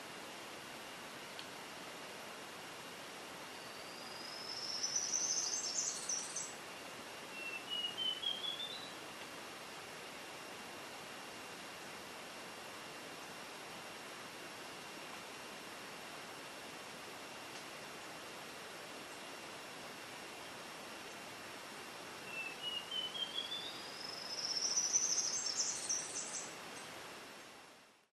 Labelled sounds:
Northern Chestnut-tailed Antbird (Sciaphylax castanea)
- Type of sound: song